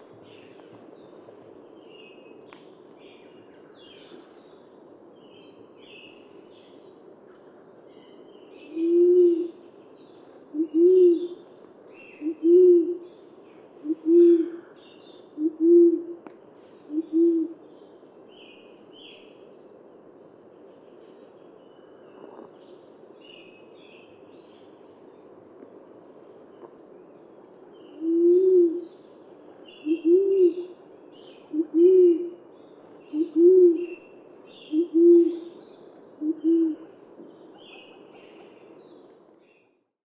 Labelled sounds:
Chilean Pigeon (Patagioenas araucana)
- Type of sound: song